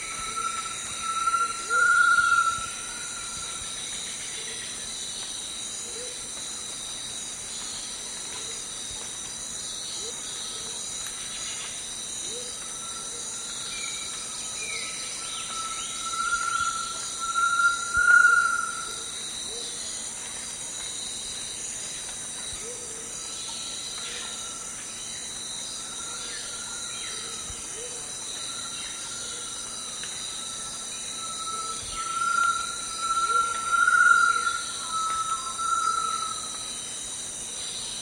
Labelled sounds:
Great Tinamou (Tinamus major)
- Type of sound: call